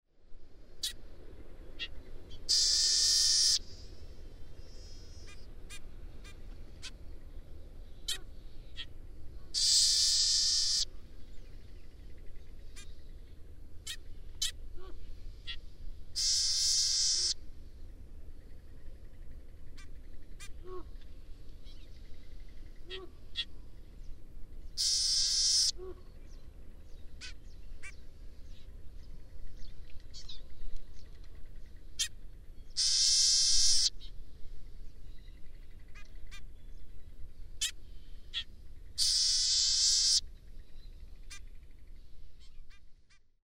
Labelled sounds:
Trumpeter Finch (Bucanetes githagineus)
- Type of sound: song
- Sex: male
- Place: Los Molinos Reservoir, Fuerteventura, Canary Islands, Spain
- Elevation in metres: 130
- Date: 2023-12-08 13:30